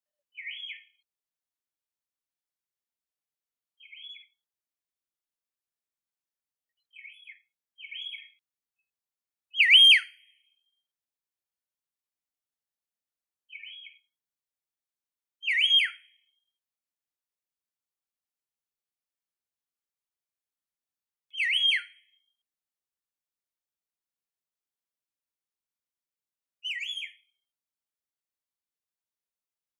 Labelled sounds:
Tristram's Starling (Onychognathus tristramii)
- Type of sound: call
- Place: Wadi Ashawq, Dhofar Governorate, Oman
- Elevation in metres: 60
- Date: 2019-02-16 11:00